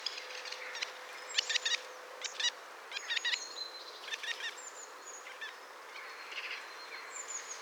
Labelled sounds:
Great Spotted Woodpecker (Dendrocopos major)
- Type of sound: alarm call, flight call, interaction call
- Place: Gif-sur-Yvette, Essonne, Île-de-France, France
- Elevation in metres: 70
- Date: 2019-12-30 08:30